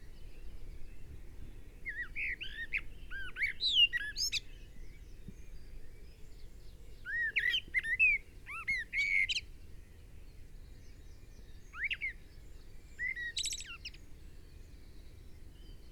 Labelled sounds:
Common Blackbird (Turdus merula)
- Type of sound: song